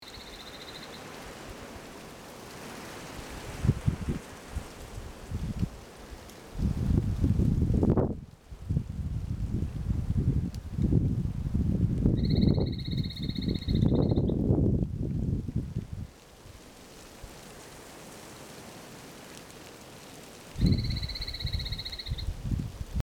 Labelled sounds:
Merida Tapaculo (Scytalopus meridanus)
- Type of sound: song
- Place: Finca La Huerfana, Tachira State - Venezuela, Venezuela
- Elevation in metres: 2800
- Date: 2014-05-13 09:30
- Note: bird recorded in elfin forest with a lot of wind and rain